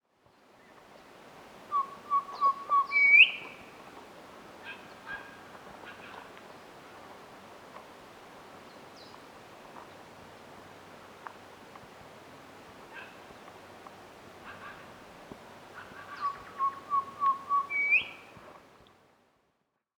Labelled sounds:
Grey Shrikethrush (Colluricincla harmonica)
- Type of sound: call
- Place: Monarto Woodlands, The Rural City of Murray Bridge, South Australia, Australia
- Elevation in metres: 200
- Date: 2020-07-26 13:46